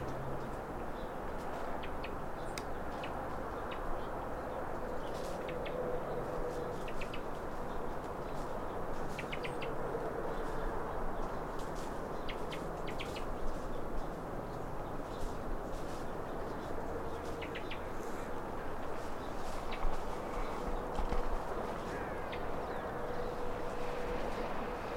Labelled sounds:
Hermit Thrush (Catharus guttatus)
- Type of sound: call